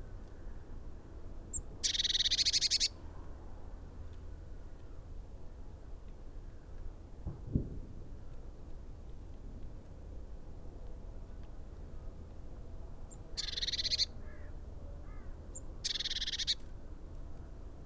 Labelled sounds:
Eurasian Blue Tit (Cyanistes caeruleus)
- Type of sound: call